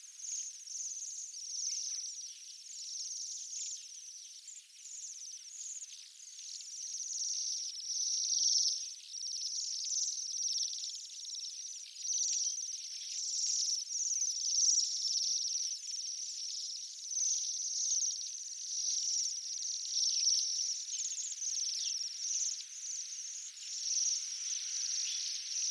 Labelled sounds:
Bohemian Waxwing (Bombycilla garrulus)
- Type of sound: call
- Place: Vejbystrand centrum, Ängelholm, Skåne län, Sweden
- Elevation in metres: 10
- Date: 2016-11-20 08:00
- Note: Flock of 100